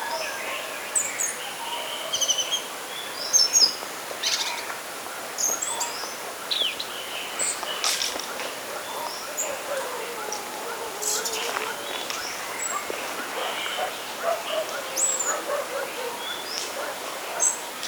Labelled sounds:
Asian Brown Flycatcher (Muscicapa dauurica)
- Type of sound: song
- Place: Seethawaka Botanic Gardens, Sri Lanka
- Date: 2022-03-09 10:13
- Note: dauurica